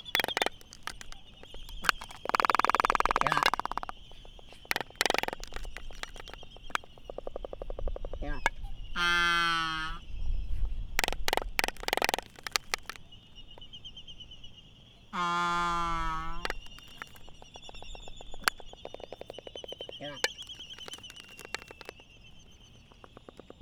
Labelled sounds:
Laysan Albatross (Phoebastria immutabilis)
- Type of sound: call